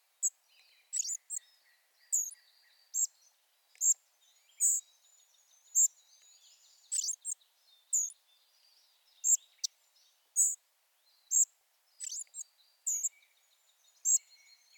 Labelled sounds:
Spotted Flycatcher (Muscicapa striata)
- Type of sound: song
- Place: Grössjön, Umeå, Västerbotten, Sweden
- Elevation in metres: 30
- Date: 2017-05-26 04:57
- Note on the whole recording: Song from high up in a tree in the forest, clearly visible. Sang intensively without moving for at least 15 minutes. Two recordings, the second one starts at 1:10